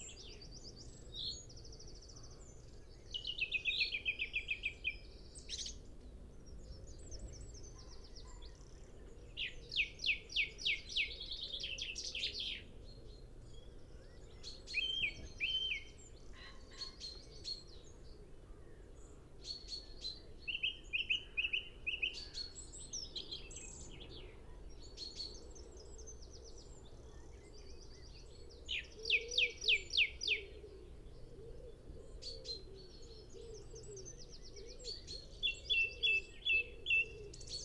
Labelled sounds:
Song Thrush (Turdus philomelos)
- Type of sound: song